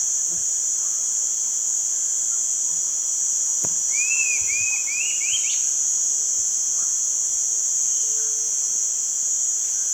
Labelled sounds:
Red-billed Scythebill (Campylorhamphus trochilirostris)
- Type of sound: song
- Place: Villa Hayes, Villa Hayes, Presidente Hayes, Paraguay
- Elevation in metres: 100
- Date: 2014-09-22 18:00